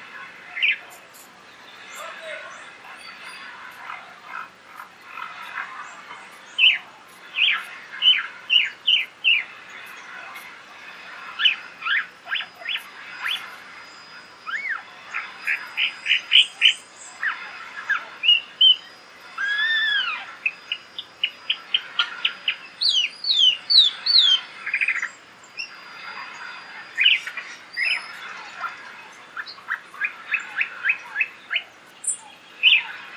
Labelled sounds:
Chalk-browed Mockingbird (Mimus saturninus)
- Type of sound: song